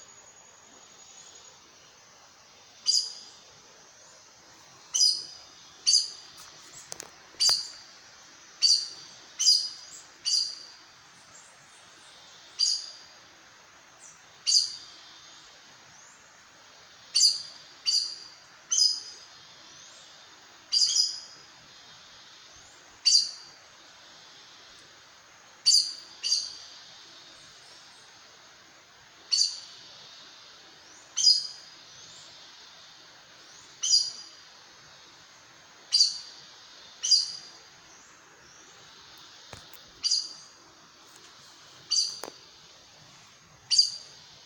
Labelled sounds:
Collared Aracari (Pteroglossus torquatus)
- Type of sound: song